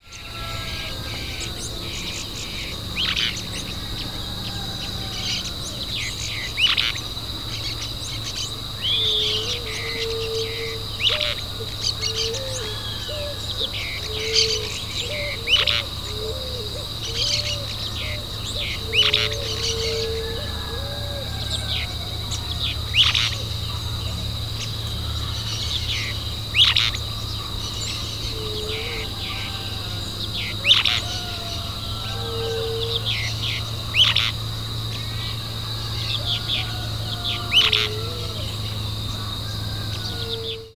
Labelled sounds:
Small-headed Elaenia (Elaenia sordida)
- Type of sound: song
- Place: Brejo da tesoura-do-brejo, Ipeúna, São Paulo, Brazil
- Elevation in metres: 650
- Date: 2019-09-15 06:37